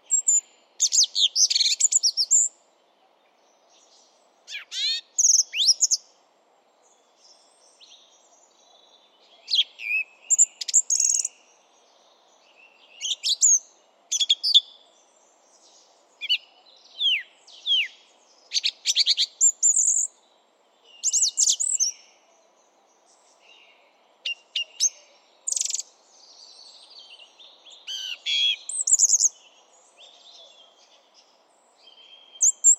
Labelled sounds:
Song Thrush (Turdus philomelos)
- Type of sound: song